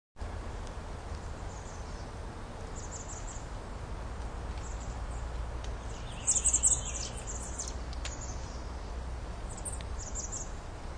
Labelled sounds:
Chestnut-backed Chickadee (Poecile rufescens)
- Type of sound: call
- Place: Canada Mount Douglas Park, Victoria, British Columbia, Canada
- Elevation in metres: 70
- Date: 2011-04-14 11:00